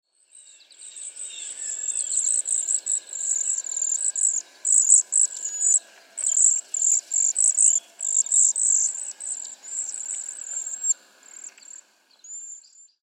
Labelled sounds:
Cedar Waxwing (Bombycilla cedrorum)
- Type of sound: call
- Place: Plum Island, Newbury, Essex County, Massachusetts, United States
- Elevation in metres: 12
- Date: 2018-07-16 13:00